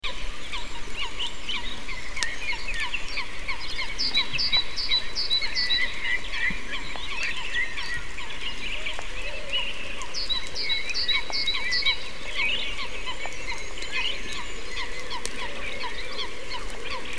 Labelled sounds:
Eurasian Coot (Fulica atra)
- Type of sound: Call
- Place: Hornborgarsjön, Västergötland, Sweden
- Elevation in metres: 0
- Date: 1992-04-10 11:00